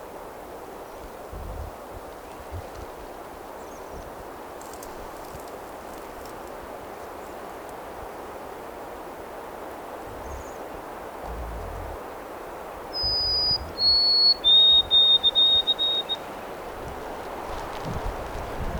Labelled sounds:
White-throated Sparrow (Zonotrichia albicollis)
- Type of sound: song